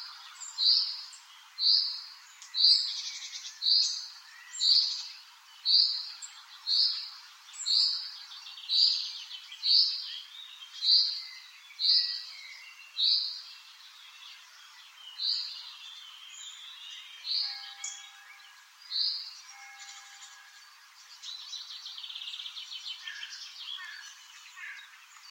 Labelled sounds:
Common Chaffinch (Fringilla coelebs)
- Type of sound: call